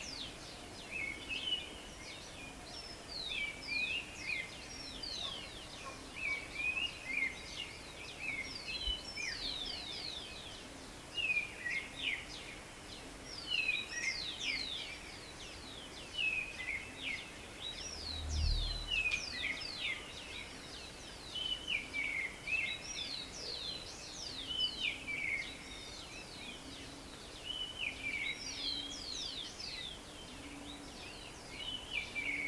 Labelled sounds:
Great Thrush (Turdus fuscater)